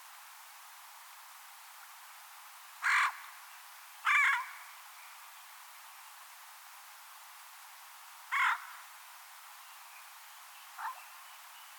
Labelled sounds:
Carrion Crow (Corvus corone)
- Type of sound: call